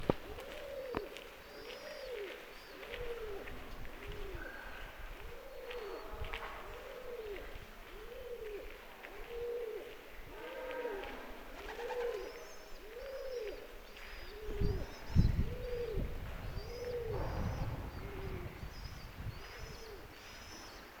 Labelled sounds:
Rock Dove (Columba livia)
- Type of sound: begging call, call
- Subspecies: livia
- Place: Great Britain, Highland Council, Scotland, United Kingdom
- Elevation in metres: 20
- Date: 2020-08-22 18:21
- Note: Comments: Ancestral-type rock dove. Multiple birds in the recording. Recording modifications: No edits. Recorded using Olympus LS-P1. Habitat (inc. vegetation and level): Sea cave. Behaviour: Not recorded. Sex (with ID cues): None. Weather and other conditions: Cloudy afternoon. Comments on other birds: None